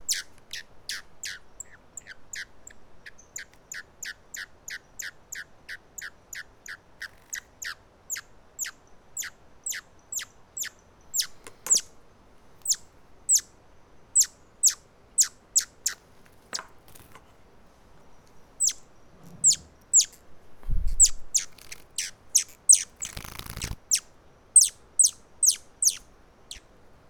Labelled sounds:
Tawny-bellied Hermit (Phaethornis syrmatophorus)
- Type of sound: call
- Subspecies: syrmatophorus
- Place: Reserva Natural río Ñambí, Vereda el Barro, Altaquer, Barbacoas, Nariño., Colombia
- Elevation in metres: 1300
- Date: 2014-01-22 09:05
- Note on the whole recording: Distress calls of a bird catched in mist net. ID accurancy: 100%. Habitat: Understory of Low montane rain forest. Code: NAMBI _1366. TASCAM DR 100 MKII with internal mic